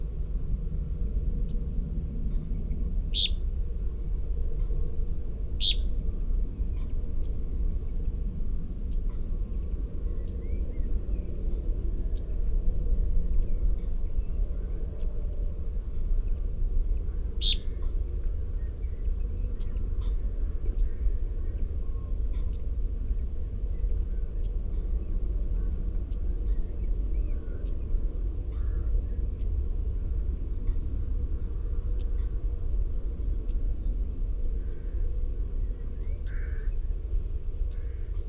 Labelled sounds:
Corn Bunting (Emberiza calandra)
- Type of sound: call
- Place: Ryedale District (near West Lutton), North Yorkshire, England, United Kingdom
- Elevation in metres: 120
- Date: 2008-07-22 06:05